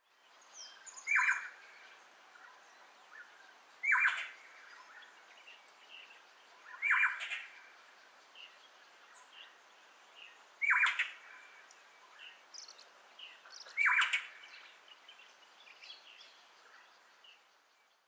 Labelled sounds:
Yellow-crowned Gonolek (Laniarius barbarus)
- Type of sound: song
- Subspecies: barbarus
- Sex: female, male
- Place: Wassadou, Tambacounda, Senegal
- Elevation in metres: 10
- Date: 2018-06-17 08:30